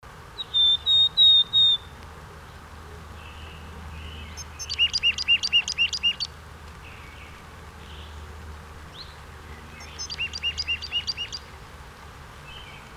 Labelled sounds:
Willow Tit (Poecile montanus)
- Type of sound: alarm call
- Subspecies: salicarius
- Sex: male
- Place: Łomianki (near Gmina Łomianki), Warsaw West County, Masovian Voivodeship, Poland
- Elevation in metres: 80
- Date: 2013-04-11 19:00
- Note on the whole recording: Lonely male on Chiffchaff (Phylloscopus collybita) which was feeding above the water on insects escaping to the tops of stalks and twigs from flooded by river waters ground - what was irritated the male of Marsh Tit